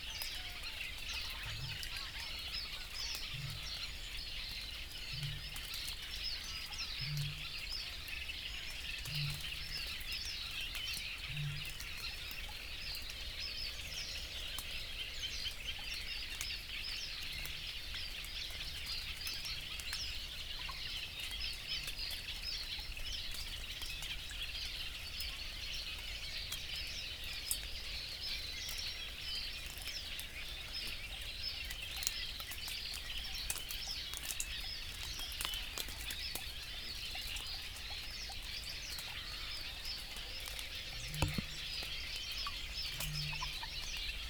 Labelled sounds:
Eurasian Bittern (Botaurus stellaris)
- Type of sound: song